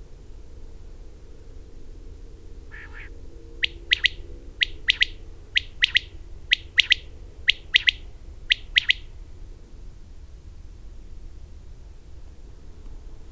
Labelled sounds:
Common Quail (Coturnix coturnix)
- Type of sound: song